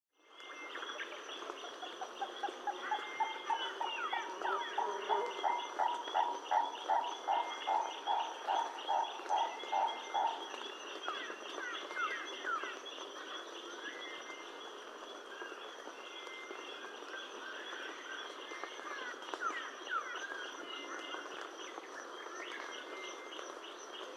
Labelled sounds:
Purple-crested Turaco (Gallirex porphyreolophus)